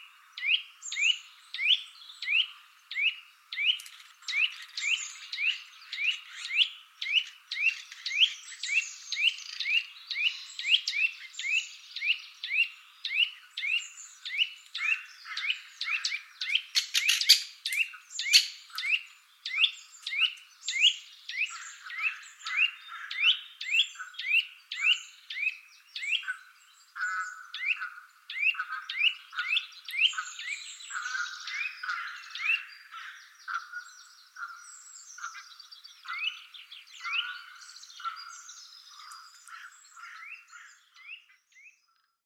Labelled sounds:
Eurasian Nuthatch (Sitta europaea)
- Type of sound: call